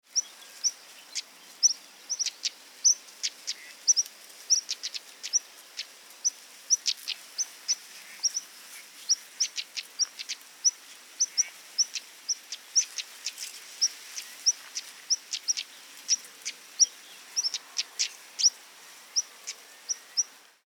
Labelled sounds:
European Stonechat (Saxicola rubicola)
- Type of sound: call
- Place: De Blankaart, Diksmuide, West-Vlaanderen, Belgium
- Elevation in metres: 0
- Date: 2019-04-29